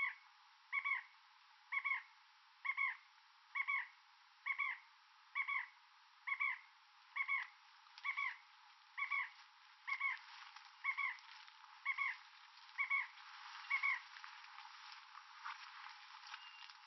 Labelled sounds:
Unicolored Tapaculo (Scytalopus unicolor)
- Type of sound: song